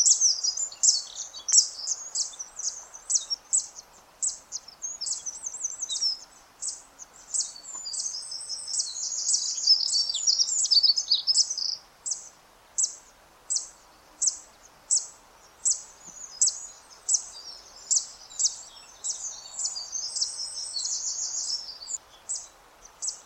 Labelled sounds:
Dunnock (Prunella modularis)
- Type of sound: song